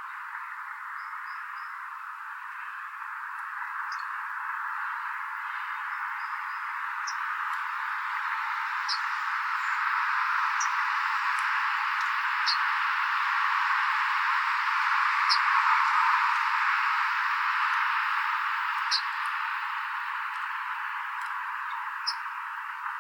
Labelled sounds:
Yellowhammer (Emberiza citrinella)